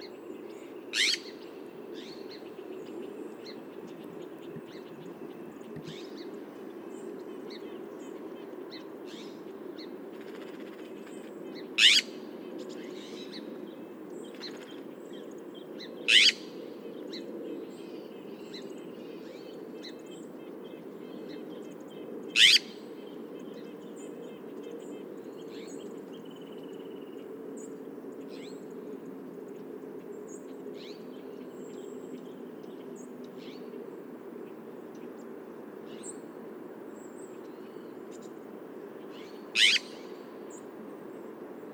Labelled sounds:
California Scrub Jay (Aphelocoma californica)
- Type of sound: call